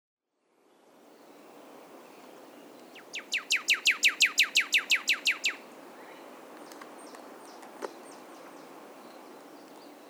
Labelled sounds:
Pyrrhuloxia (Cardinalis sinuatus)
- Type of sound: song
- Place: Edinburg, Hidalgo, Texas, United States
- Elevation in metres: 20
- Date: 2017-04-26 08:00
- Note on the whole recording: Natural song from a male bird (different from XC368453) perched in mesquite branches about 3-4m up amid Prosopis-dominated open South Texas brushland. The second bird giving song (often with a terminal gurgle) may be the female of the pair, but unseen